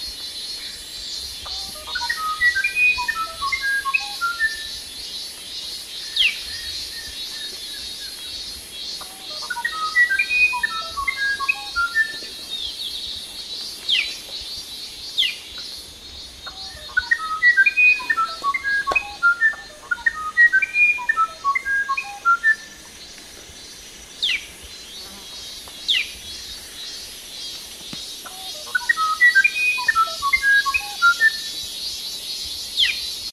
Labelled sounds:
Musician Wren (Cyphorhinus arada)
- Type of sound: song